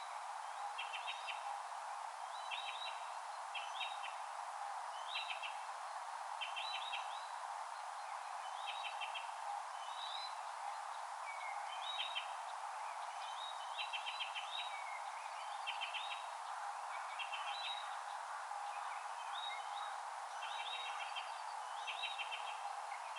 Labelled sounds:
Red Crossbill (Loxia curvirostra)
- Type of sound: call